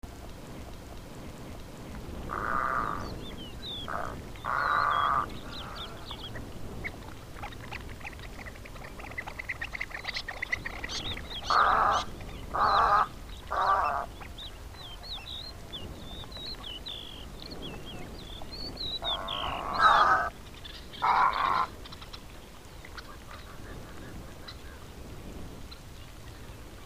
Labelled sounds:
Little Egret (Egretta garzetta)
- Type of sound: call
- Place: salinas de bonanza, sanlúcar de barrameda, cádiz, andalucía, Spain
- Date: 2016-06-18